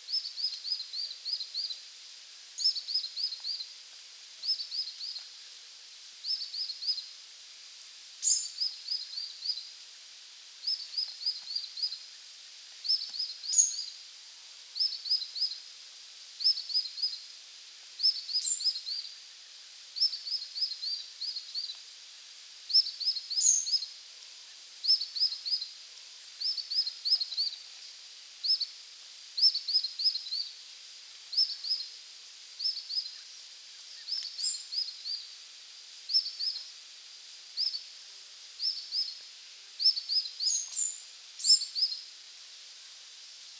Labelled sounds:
Rough-legged Tyrannulet (Phyllomyias burmeisteri)